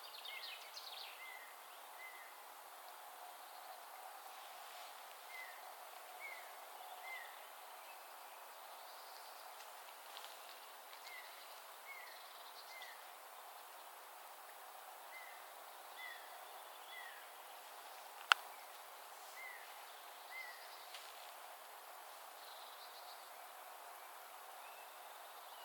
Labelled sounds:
Eurasian Jay (Garrulus glandarius)